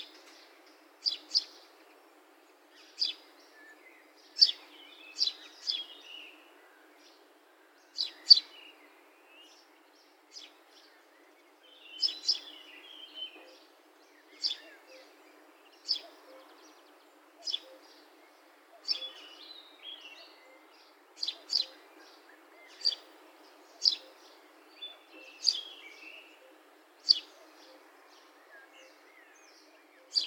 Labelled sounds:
House Sparrow (Passer domesticus)